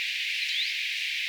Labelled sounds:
Common Rosefinch (Carpodacus erythrinus)
- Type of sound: call
- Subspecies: grebnitskii
- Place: Baikal Ringing Station, Tankhoy, Irkutsk, Russian Federation
- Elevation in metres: 440
- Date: 2018-05-19 07:24